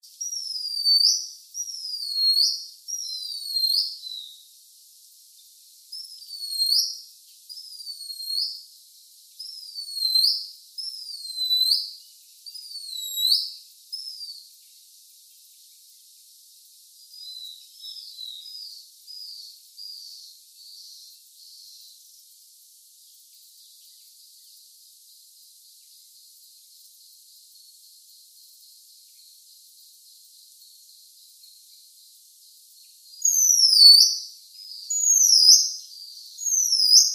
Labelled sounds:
Brazilian Laniisoma (Laniisoma elegans)
- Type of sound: song
- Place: Green Trail, Reserva Ecológica de Guapiaçu, RJ, Brazil
- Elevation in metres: 170
- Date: 2015-08-20 07:00
- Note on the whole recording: same bird as XC269514